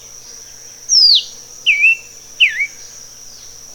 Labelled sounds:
Fawn-breasted Wren (Cantorchilus guarayanus)
- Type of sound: song, short
- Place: Brazil Pousada o Pantaneiro, Transpantaneira Hwy., Mato Grosso, Brazil
- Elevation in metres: 110
- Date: 1993-11-17